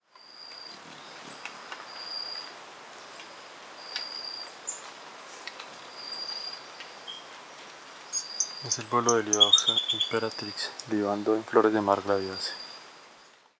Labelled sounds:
Empress Brilliant (Heliodoxa imperatrix)
- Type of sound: flight call
- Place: Reserva Natural río Ñambí, Vereda el Barro, Altaquer, Barbacoas, Nariño., Colombia
- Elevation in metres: 1100
- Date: 2014-01-30 17:05
- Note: Distance: 20 m to mic. ID accurancy: 100%. Habitat: Low montane rain forest. Code: NAMBI _1562. TASCAM DR 100 MKII with Sennheiser ME 66